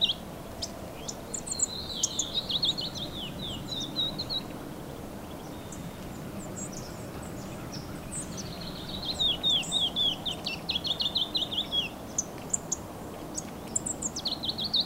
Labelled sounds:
Red Fox Sparrow (Passerella iliaca)